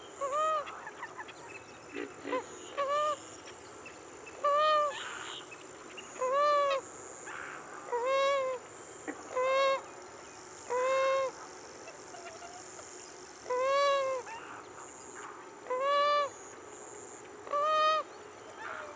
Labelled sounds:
Common Gallinule (Gallinula galeata)
- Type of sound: call